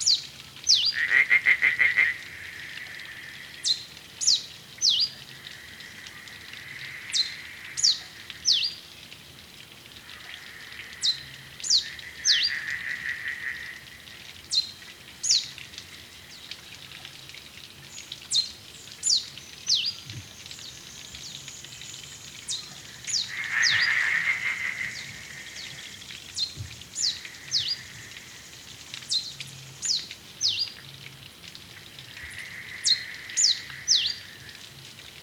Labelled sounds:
Santa Marta Brushfinch (Atlapetes melanocephalus)
- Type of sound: song